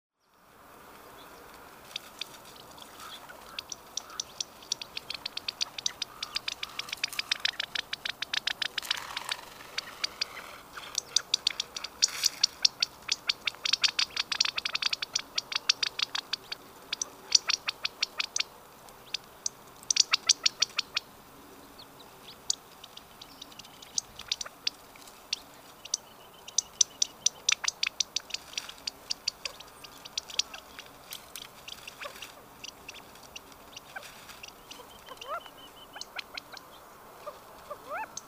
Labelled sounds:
California Quail (Callipepla californica)
- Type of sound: call, flight call
- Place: Otay Lakes, San Diego Co., California, United States
- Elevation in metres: 140
- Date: 2019-08-17 08:06
- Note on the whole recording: various calls from about 25 birds